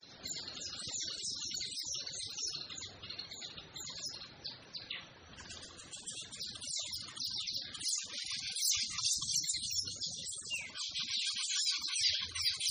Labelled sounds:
Eastern Golden Weaver (Ploceus subaureus)
- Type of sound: call, song
- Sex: male
- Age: adult
- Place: Mandegee farm, oloitoktok, Kenya
- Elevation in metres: 1500
- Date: 2023-10-29 10:57
- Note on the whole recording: several males display in a nesting colony,sound slightly amplified